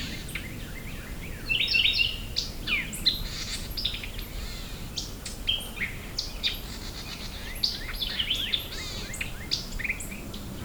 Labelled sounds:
White-eyed Vireo (Vireo griseus)
- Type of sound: call